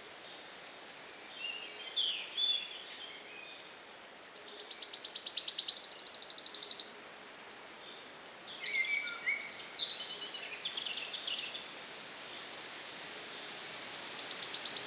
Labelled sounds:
Wood Warbler (Phylloscopus sibilatrix)
- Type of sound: song